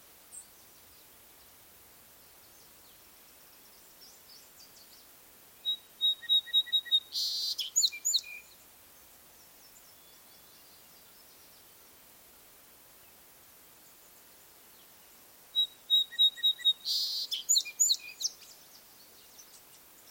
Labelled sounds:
Song Sparrow (Melospiza melodia)
- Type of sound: song